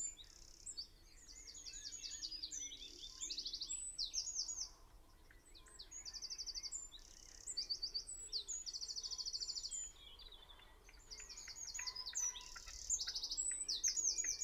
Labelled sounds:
Willow Warbler (Phylloscopus trochilus)
- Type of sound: song